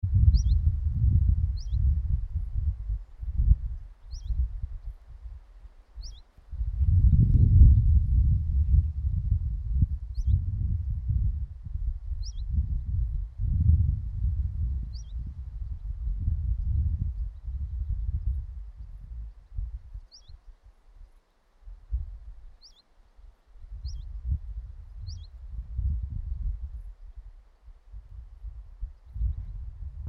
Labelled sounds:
Common Chiffchaff (Phylloscopus collybita)
- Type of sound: call
- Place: Örskär, Uppland, Sweden
- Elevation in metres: 0
- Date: 2018-09-15 10:00